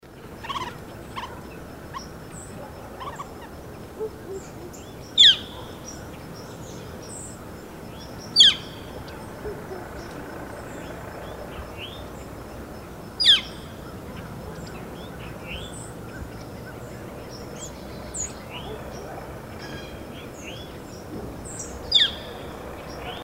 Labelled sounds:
Northern Flicker (Colaptes auratus)
- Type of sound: call, flight call
- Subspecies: auratus
- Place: Seven Islands Wildlife Refuge, Knoxville, Tennessee, United States
- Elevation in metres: 200
- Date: 2011-10-26
- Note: Bubbly call given in flight then normal call from same perched bird